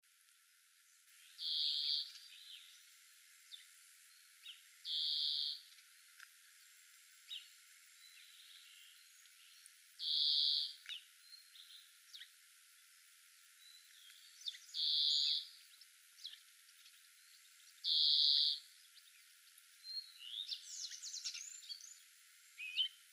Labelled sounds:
European Greenfinch (Chloris chloris)
- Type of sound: song
- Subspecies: aurantiiventris
- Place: Villadeati, Italy
- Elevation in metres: 331
- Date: 2009-04-21 15:29